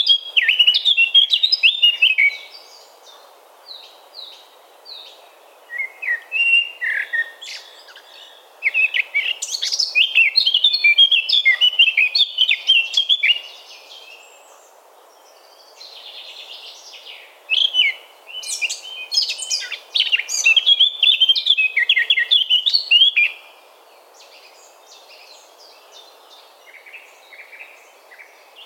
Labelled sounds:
Eurasian Blackcap (Sylvia atricapilla)
- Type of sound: song